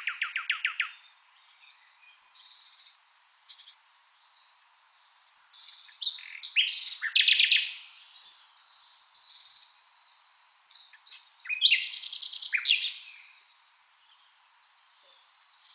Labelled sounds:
Common Nightingale (Luscinia megarhynchos)
- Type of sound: song